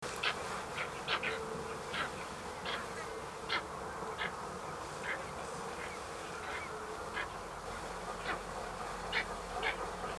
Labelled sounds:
Steppe Eagle (Aquila nipalensis)
- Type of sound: flight call
- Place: Raysut, Dhofar, Oman
- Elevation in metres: 40
- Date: 2018-01-30 10:30